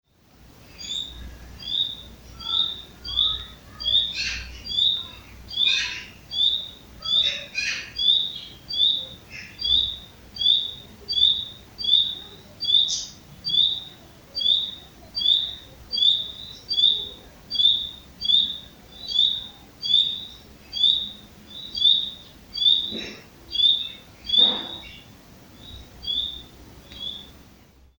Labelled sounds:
Common Redstart (Phoenicurus phoenicurus)
- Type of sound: call
- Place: Sarajevo, Novo Sarajevo, Bosnia Herzegovina
- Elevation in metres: 20
- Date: 2018-06-14 12:30
- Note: Obična crvenrepka